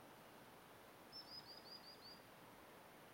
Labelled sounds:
Common Sandpiper (Actitis hypoleucos)
- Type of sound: nocturnal flight call
- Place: Dunkerque, Nord, Hauts-de-France, France
- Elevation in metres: 10
- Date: 2020-04-24 04:10